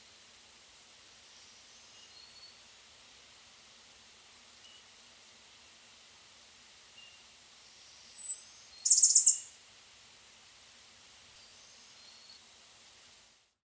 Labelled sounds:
Blackburnian Warbler (Setophaga fusca)
- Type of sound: song